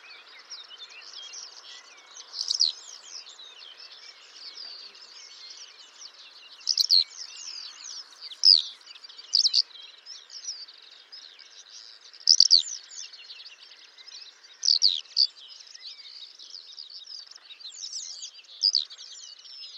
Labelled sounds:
Eurasian Skylark (Alauda arvensis)